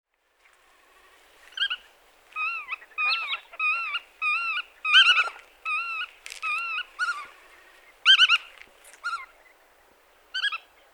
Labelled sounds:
Black-tailed Godwit (Limosa limosa)
- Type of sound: call
- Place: Gmina Szreńsk (near Przychód), Mława County, Masovian Voivodeship, Poland
- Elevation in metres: 110
- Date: 2015-05-04 22:00